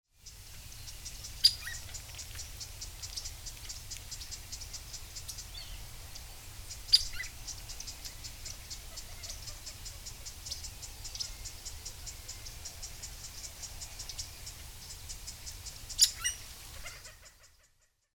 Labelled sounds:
Groove-billed Ani (Crotophaga sulcirostris)
- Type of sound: call
- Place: Tucson, Pima, Arizona, United States
- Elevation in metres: 700
- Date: 2012-11-24 09:40
- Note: This lone individual was foraging in willow trees at the edge of marsh habitat; it was present for several days. The recording has been filtered significantly since levels were very low. The recording was made with the built-in stereo mics on the Edirol R-09